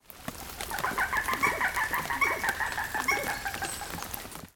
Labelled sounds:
Spot-flanked Gallinule (Porphyriops melanops)
- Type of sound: call
- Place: Limache, Marga Marga, Región de Valparaíso, Chile
- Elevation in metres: 40
- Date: 2019-07-21 11:00
- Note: registro realizado con Tascam dr-05 en la orilla del estero Limache